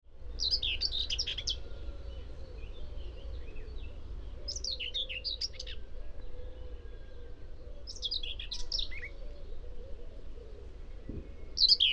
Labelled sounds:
Common Whitethroat (Curruca communis)
- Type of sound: song
- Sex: male
- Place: Arrondissement de Dole (near Petit-Noir), Jura, Bourgogne-Franche-Comté, France
- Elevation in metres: 180
- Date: 2022-05-08 08:00